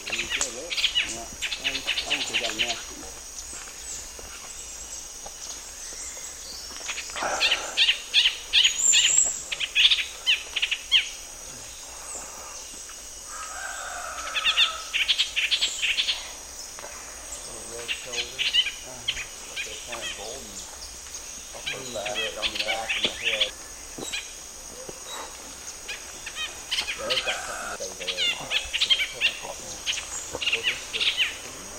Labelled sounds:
White-rumped Triller (Lalage leucopygialis)
- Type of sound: call